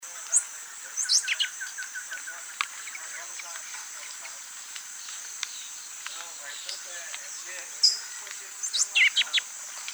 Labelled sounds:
Masked Crimson Tanager (Ramphocelus nigrogularis)
- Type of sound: call
- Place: Reserva Extrativista Alto Juruá. Foz do Tejo, Brazil
- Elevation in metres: 220
- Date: 1999-09-27 13:16
- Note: Small group in trees beside houses on bank of river